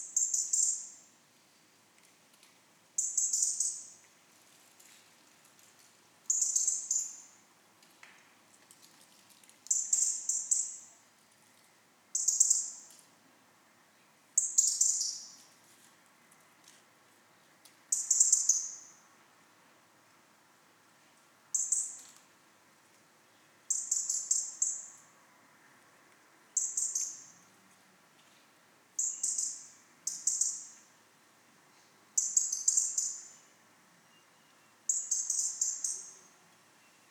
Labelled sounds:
European Robin (Erithacus rubecula)
- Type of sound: call